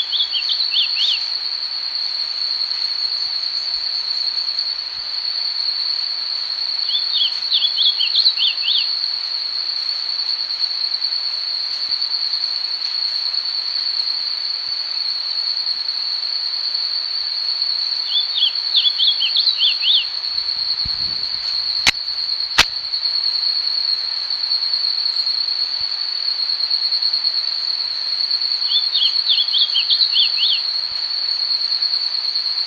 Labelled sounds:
Ultramarine Grosbeak (Cyanoloxia brissonii)
- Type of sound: song